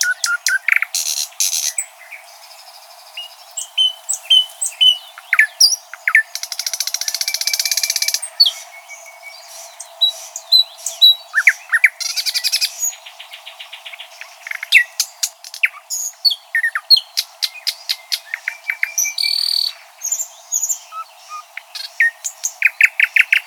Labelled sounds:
Thrush Nightingale (Luscinia luscinia)
- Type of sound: song